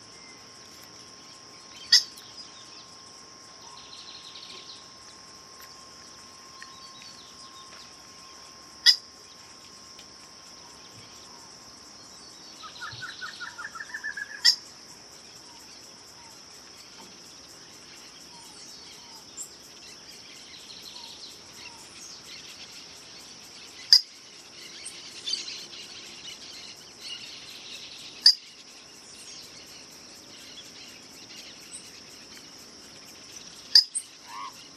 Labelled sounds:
Little Cuckoo (Coccycua minuta)
- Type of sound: song